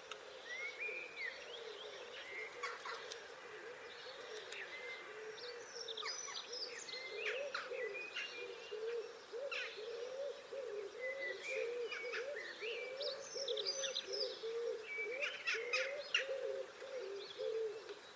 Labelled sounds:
Dunnock (Prunella modularis)
- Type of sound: song